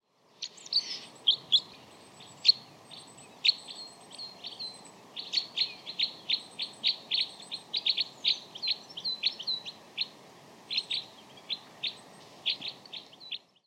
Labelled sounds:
Red Crossbill (Loxia curvirostra)
- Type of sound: flight call, song
- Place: Åsmyran, Umeå, Västerbottens län, Sweden
- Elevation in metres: 50
- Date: 2024-02-27 08:00
- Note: SNR 44dB (ISO/ITU). Call type N4/C